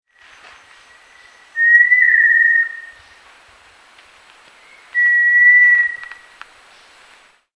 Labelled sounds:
Little Tinamou (Crypturellus soui)
- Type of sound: song
- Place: RNA El Paujil, Santander, Colombia
- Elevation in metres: 310
- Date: 2011-02-02 15:30